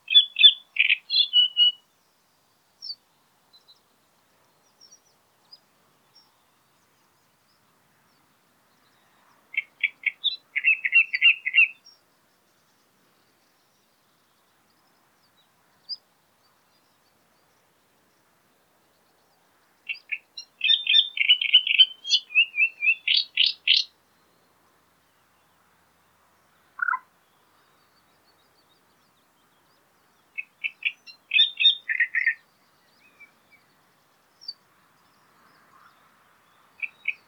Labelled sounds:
Great Reed Warbler (Acrocephalus arundinaceus)
- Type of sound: song